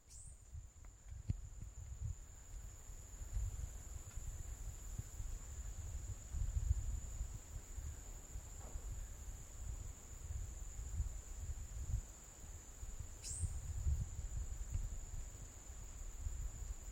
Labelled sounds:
Golden-chested Tanager (Bangsia rothschildi)
- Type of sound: call
- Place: Esmeraldas: Tesoro Escondido 400 m, Ecuador
- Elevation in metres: 480
- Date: 2009-07-26 08:00